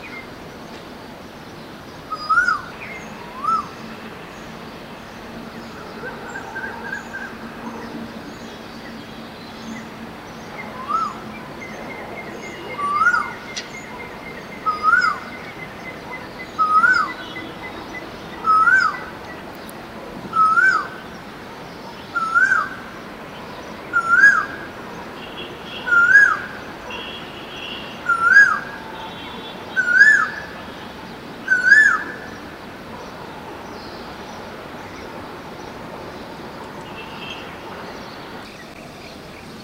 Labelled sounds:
Asian Koel (Eudynamys scolopaceus)
- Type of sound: song